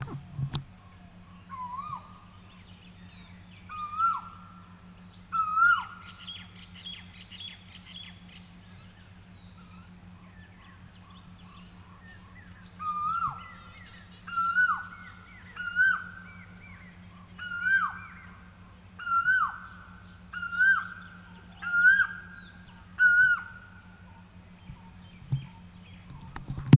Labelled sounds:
Asian Koel (Eudynamys scolopaceus)
- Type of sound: song
- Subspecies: scolopaceus
- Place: Singinawa Jungle Lodge, outskirts of Kanha Tiger Reserve, near Baihar, Balaghat, Madhya Pradesh, India
- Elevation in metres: 550
- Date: 2017-05-07 06:30